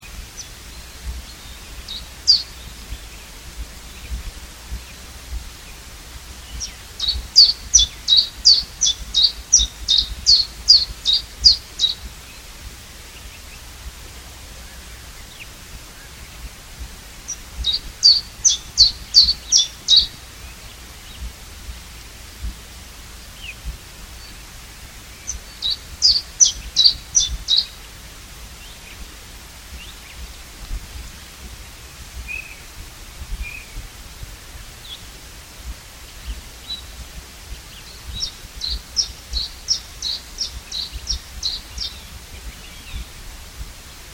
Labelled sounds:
Common Chiffchaff (Phylloscopus collybita)
- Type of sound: song
- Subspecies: collybita
- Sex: male
- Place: Ogledaloto, Strelcha, Pazardzhik Province, Bulgaria
- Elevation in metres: 600
- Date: 2015-03-22 15:57